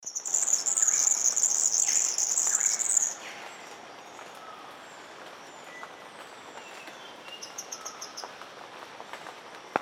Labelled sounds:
Loveridge's Sunbird (Cinnyris loveridgei)
- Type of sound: song
- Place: Uluguru Mts., Tanzania
- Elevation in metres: 1600
- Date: 2017-11-13 08:30